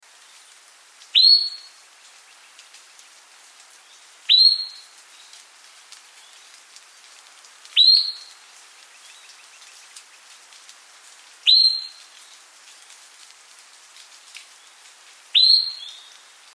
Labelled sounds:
Sombre Greenbul (Andropadus importunus)
- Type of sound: call
- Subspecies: importunus
- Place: Nature's Valley, South Africa
- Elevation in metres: 20
- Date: 2010-01-11 9:17